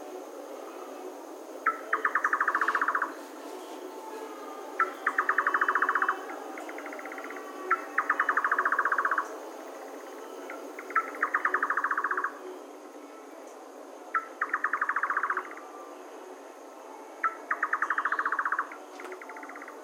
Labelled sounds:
Madagascar Nightjar (Caprimulgus madagascariensis)
- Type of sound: song